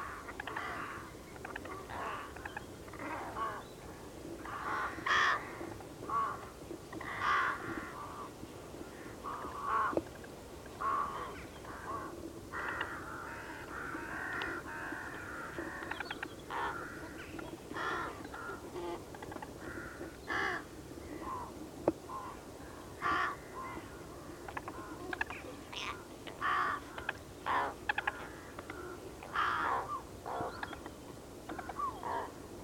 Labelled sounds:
Rook (Corvus frugilegus)
- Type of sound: flight call